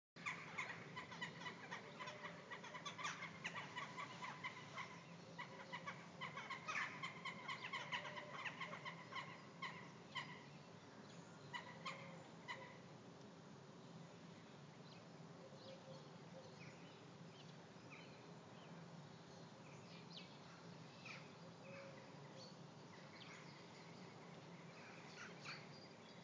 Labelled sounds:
Western Jackdaw (Coloeus monedula)
- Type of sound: call
- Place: Craven District (near Austwick), North Yorkshire, England, United Kingdom
- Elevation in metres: 150
- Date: 2019-02-10 09:05